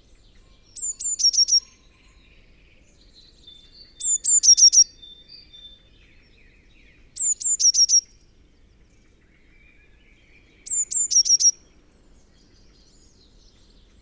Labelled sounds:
Eurasian Blue Tit (Cyanistes caeruleus)
- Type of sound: song